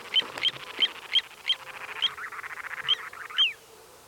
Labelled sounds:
Little Ringed Plover (Charadrius dubius)
- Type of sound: call
- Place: Enjil Ikatarn, Province de Boulemane, Fès-Meknès, Morocco
- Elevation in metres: 1700
- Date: 2020-03-19 08:40